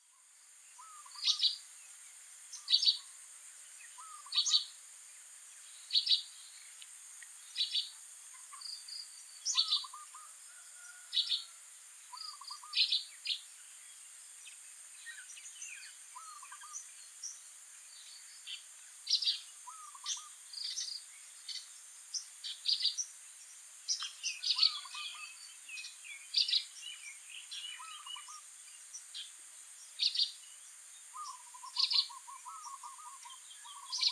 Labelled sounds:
Plain-backed Sparrow (Passer flaveolus)
- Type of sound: call
- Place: Muang Champasak (lake), Champasak, Laos
- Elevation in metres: 100
- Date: 2020-10-05 07:00
- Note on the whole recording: 2-3 birds calling from a tree/bush in farmland. Same as XC592947